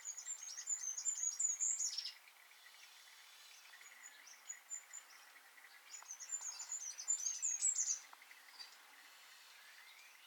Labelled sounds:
Goldcrest (Regulus regulus)
- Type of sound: song